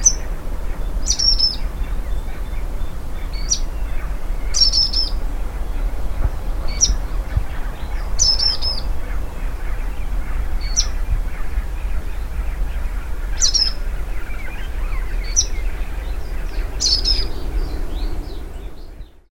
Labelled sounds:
Ochraceous-breasted Flycatcher (Nephelomyias ochraceiventris)
- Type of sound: dawn song